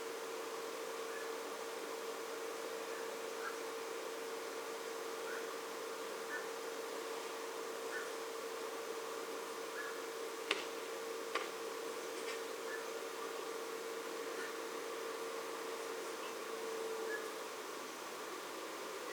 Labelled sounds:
Black-crowned Night Heron (Nycticorax nycticorax)
- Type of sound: nocturnal flight call
- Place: Montpellier, Hérault, Languedoc-Roussillon, France
- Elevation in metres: 50
- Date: 2020-03-18 20:11